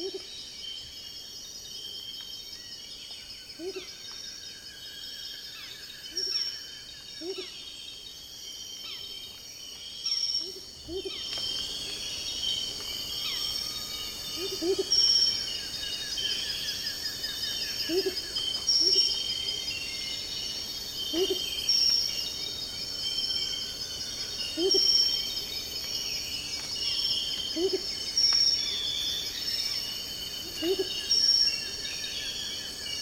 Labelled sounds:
Amazonian Motmot (Momotus momota)